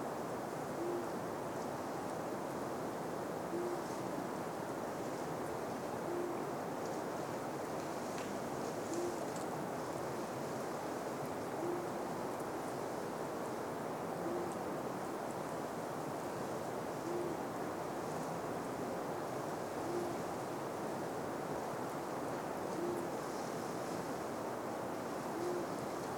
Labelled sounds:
Long-eared Owl (Asio otus)
- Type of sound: song